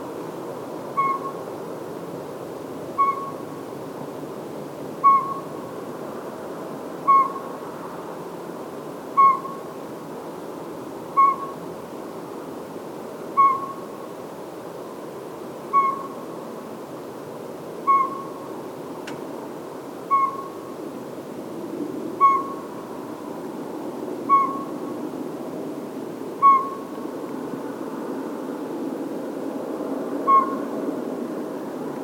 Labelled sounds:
Northern Pygmy Owl (Glaucidium californicum)
- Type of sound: song
- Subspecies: californicum
- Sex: male
- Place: Winston Springs, San Gabriel Mountains, Los Angeles County, California, United States
- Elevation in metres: 2000
- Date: 2020-02-12 18:16
- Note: Male toots heard at dusk on a steep north-facing slope with white fir, Jeffrey pine, canyon live oak, white alder, incense cedar, and sugar pine. Equipment: Sony PCM-M10, Sennheiser ME62, and a 22 inch Telinga parabola hand-held. Edits: trimmed and normalized to -3 dB